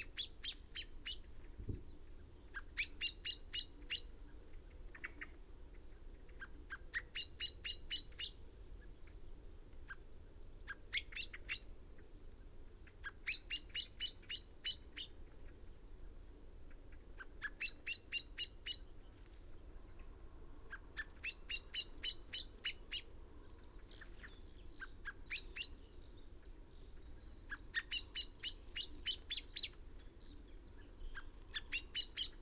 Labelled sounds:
Common Blackbird (Turdus merula)